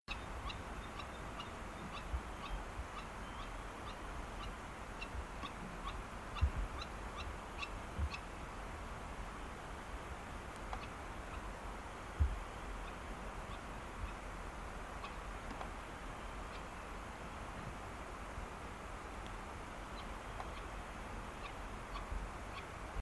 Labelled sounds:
Lanner Falcon (Falco biarmicus)
- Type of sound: call
- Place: Makana Local Municipality, Western District, Eastern Cape, South Africa
- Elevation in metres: 190
- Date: 2020-11-07 10:00